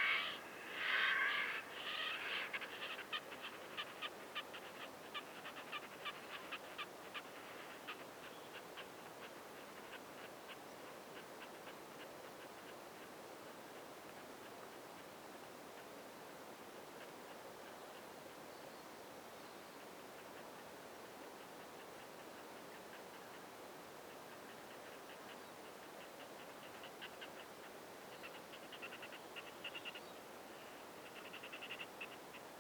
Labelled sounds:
Red-necked Grebe (Podiceps grisegena)
- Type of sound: song